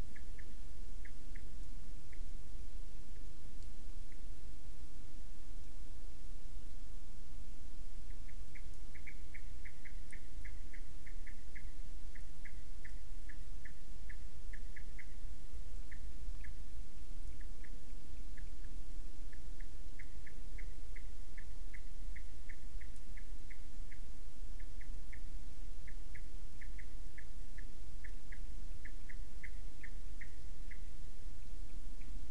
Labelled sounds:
European Nightjar (Caprimulgus europaeus)
- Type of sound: call